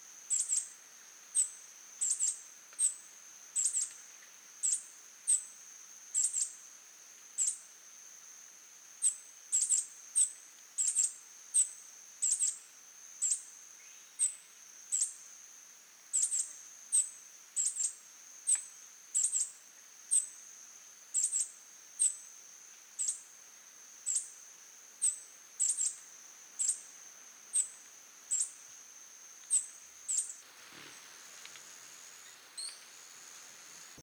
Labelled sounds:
Great-billed Hermit (Phaethornis malaris)
- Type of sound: song